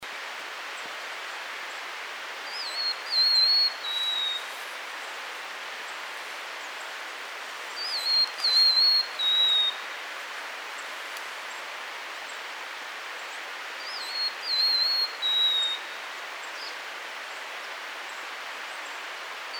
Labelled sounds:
Buff-breasted Mountain Tanager (Dubusia taeniata)
- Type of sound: song
- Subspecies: taeniata
- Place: Cerro Chinguela, W slope, Piura, Peru
- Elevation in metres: 3100
- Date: 2014-06-13 07:00
- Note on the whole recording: Song in response to playback of an Ecuadorian cut, bird unseen, but probably perched about 3m up in temperate elfin woodland. This song type was the same one I heard on Cruz Blanca (on the W side of the Rio Huancabamba) several days later, although I was unable to record it there